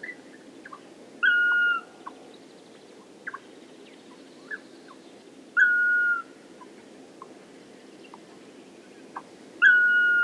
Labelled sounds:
Black Woodpecker (Dryocopus martius)